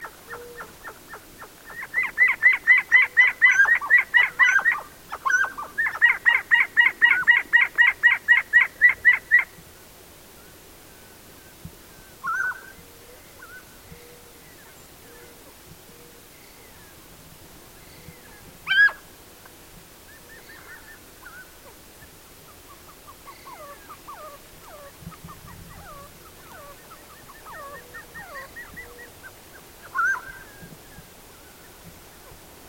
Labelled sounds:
Mountain Quail (Oreortyx pictus)
- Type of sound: call
- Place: Mile 0.75, Upper Big Tujunga Canyon Road, San Gabriel Mountains, Los Angeles County, California, United States
- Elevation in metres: 1100
- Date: 2014-04-13 07:01
- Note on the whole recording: Recorded in an area of chaparral that burned in September 2009. Some of the area is still open. This area has a lot of chamise. Equipment: Olympus LS-10S, Sennheiser ME62, and a Telinga 22 inch dish. The file was cropped